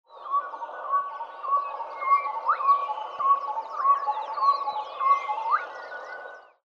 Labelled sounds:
Black-collared Barbet (Lybius torquatus)